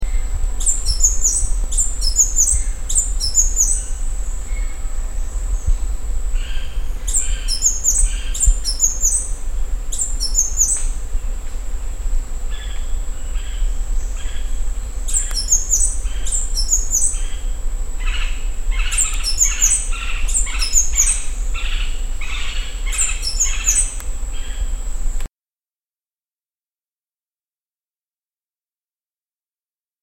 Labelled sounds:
White-bellied Emerald (Chlorestes candida)
- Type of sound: song
- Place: Mexico, Oaxaca Presa Cerro de Oro
- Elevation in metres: 100
- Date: 2012-03-06